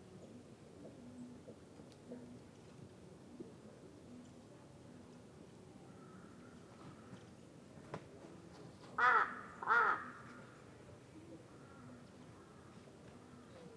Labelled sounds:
Large-billed Crow (Corvus macrorhynchos)
- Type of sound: call